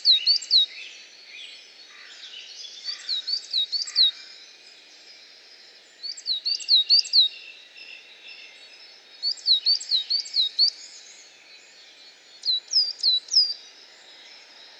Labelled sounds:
Coal Tit (Periparus ater)